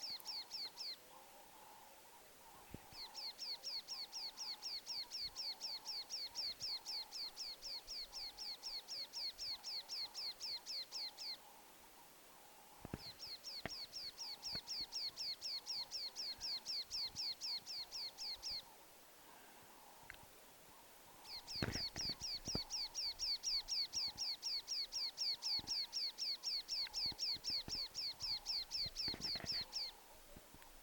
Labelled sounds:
Rufous-eared Warbler (Malcorus pectoralis)
- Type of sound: call